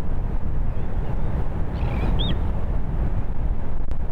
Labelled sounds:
Little Ringed Plover (Charadrius dubius)
- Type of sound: call
- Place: Mas d'Agon, Camargue, France
- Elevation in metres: 0
- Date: 2023-07-18 10:00